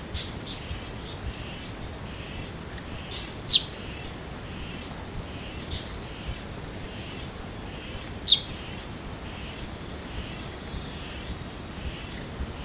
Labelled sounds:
Rufous Gnateater (Conopophaga lineata)
- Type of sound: call